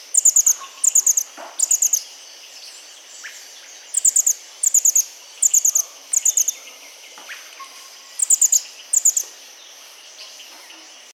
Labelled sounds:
Sapphire-spangled Emerald (Chionomesa lactea)
- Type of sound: song